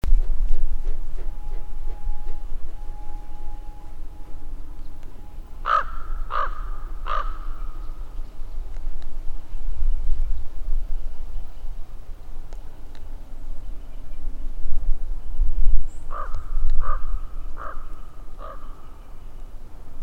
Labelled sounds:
Northern Raven (Corvus corax)
- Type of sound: call
- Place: Rocky Point Bird Observatory, Metchosin, Vancouver Island, BC, Canada
- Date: 2012-09-03 10:12